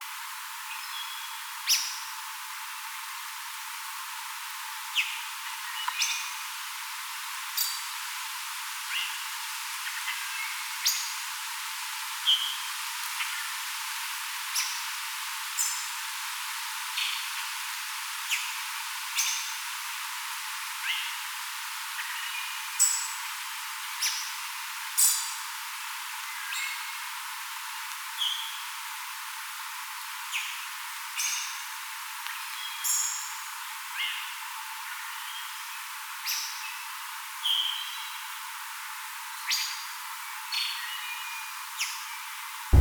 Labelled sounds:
Wood Thrush (Hylocichla mustelina)
- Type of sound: call
- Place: Oyster Bay, Nassau, New York, United States
- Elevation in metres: 10
- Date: 2013-06-30 18:00